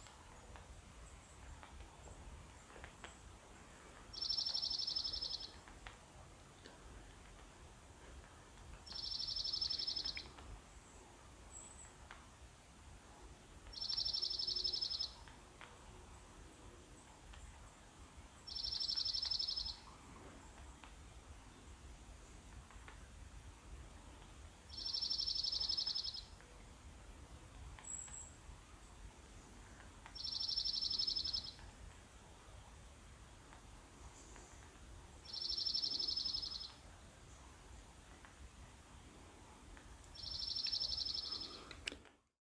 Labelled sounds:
Dark-eyed Junco (Junco hyemalis)